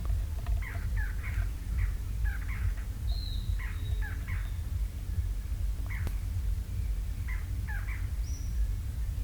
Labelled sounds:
Planalto Slaty Antshrike (Thamnophilus pelzelni)
- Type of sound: call
- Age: adult
- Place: Hidrolândia, Mata do bacuri - Goiás, Brazil
- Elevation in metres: 750
- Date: 2023-06-18 8:02
- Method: in the hand